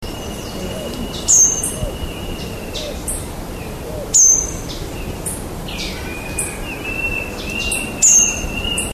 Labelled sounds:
White-rimmed Warbler (Myiothlypis leucoblephara)
- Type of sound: call
- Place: Distrito São Luis, Londrina, Paraná, Brazil
- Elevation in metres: 600
- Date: 2009-08-04 7:55